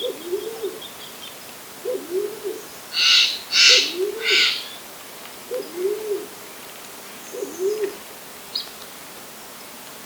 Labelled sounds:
Band-tailed Pigeon (Patagioenas fasciata)
- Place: Cerro Alto CG, San Luis Obispo County, California, United States
- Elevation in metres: 320
- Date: 2021-07-20 06:00